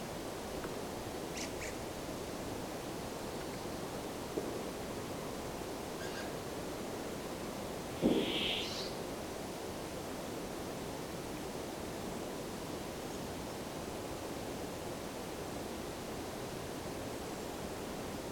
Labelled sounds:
Brambling (Fringilla montifringilla)